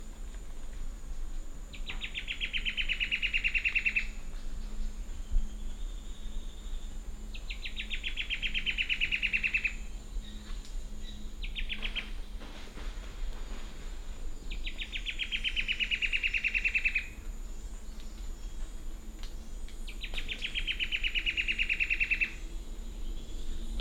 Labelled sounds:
White-flanked Antwren (Myrmotherula axillaris)
- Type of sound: song
- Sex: male
- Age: adult
- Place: Riberalta (near Empalme), Vaca Diez, Departamento del Beni, Bolivia
- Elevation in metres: 170
- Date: 2021-08-17 10:52